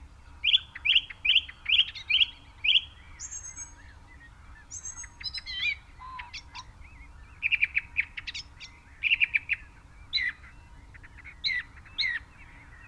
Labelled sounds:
Song Thrush (Turdus philomelos)
- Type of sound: song